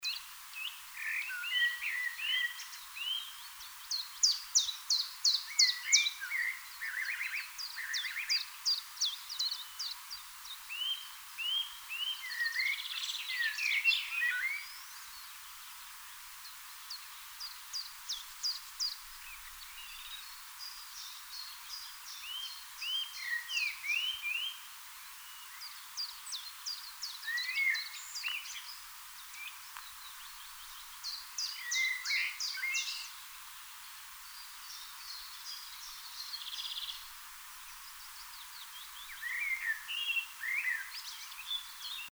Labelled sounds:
Song Thrush (Turdus philomelos)
- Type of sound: song
- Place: Ammersee-Ammer River mouth trails, Oberbayern, Bayern, Germany
- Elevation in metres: 550
- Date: 2018-04-10 12:00